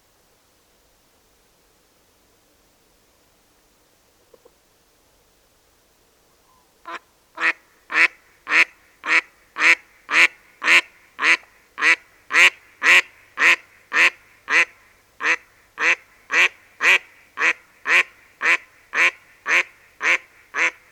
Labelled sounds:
Mallard (Anas platyrhynchos)
- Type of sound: call